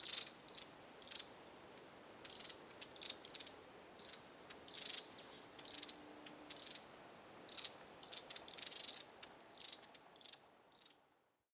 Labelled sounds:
Long-tailed Tit (Aegithalos caudatus)
- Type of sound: call